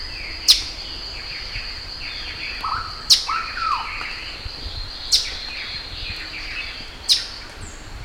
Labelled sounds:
Ruby-crowned Tanager (Tachyphonus coronatus)
- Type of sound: call
- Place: Paraty, Rio de Janeiro, Brazil
- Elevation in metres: 1100
- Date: 2016-12-19 07:00